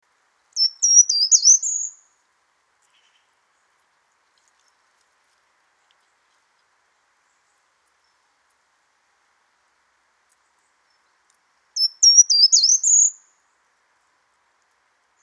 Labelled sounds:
Short-toed Treecreeper (Certhia brachydactyla)
- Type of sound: song
- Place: Heusdenbrug, Destelbergen, Oost-Vlaanderen, Belgium
- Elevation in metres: 10
- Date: 2018-02-25